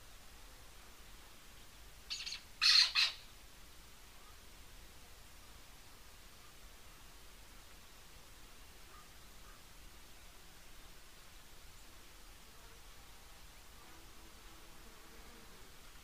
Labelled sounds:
Lesser Kestrel (Falco naumanni)